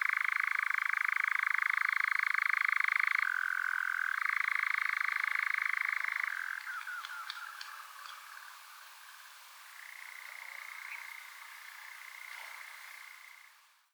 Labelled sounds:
European Nightjar (Caprimulgus europaeus)
- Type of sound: song